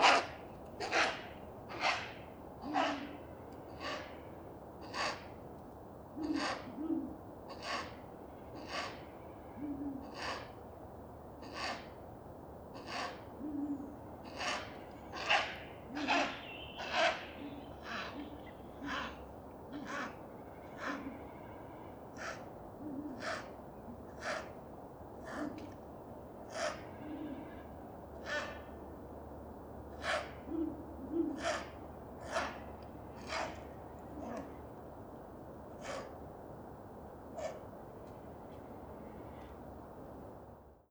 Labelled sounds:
Ural Owl (Strix uralensis)